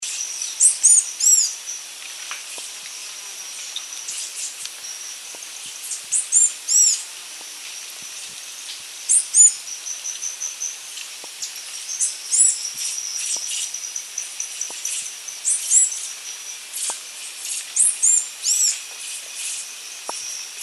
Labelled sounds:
Glistening-green Tanager (Chlorochrysa phoenicotis)
- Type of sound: call
- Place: Cristal, Esmeraldas, Ecuador
- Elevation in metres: 1720
- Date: 2007-05-04 10:56
- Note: Calls given while foraging